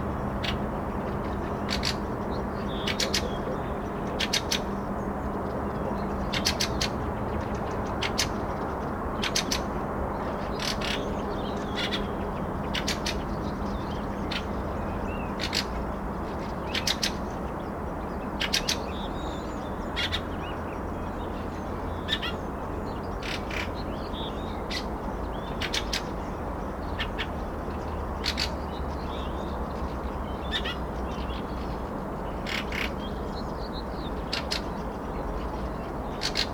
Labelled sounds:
Fieldfare (Turdus pilaris)